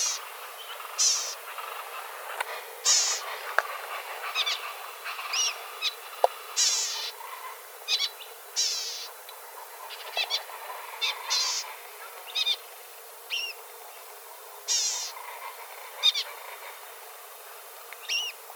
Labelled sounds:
White-lored Gnatcatcher (Polioptila albiloris)